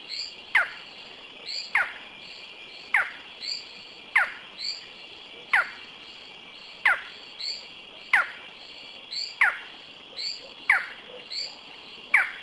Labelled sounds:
Barred Forest Falcon (Micrastur ruficollis)
- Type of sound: song